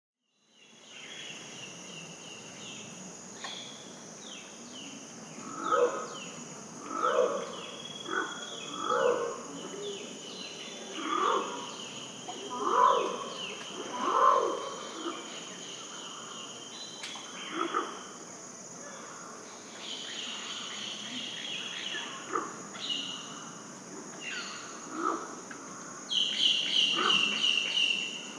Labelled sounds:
Spice Imperial Pigeon (Ducula myristicivora)
- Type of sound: call
- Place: near Marandan Weser, Batanta, Indonesia
- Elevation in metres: 30
- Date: 2019-08-19 09:30